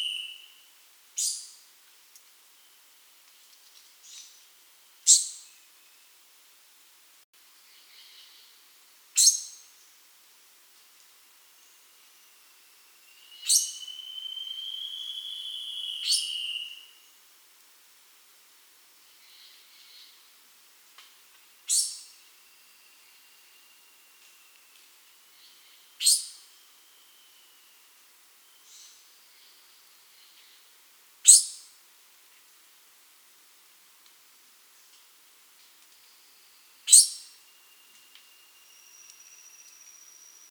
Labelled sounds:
Black-cheeked Gnateater (Conopophaga melanops)
- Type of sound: call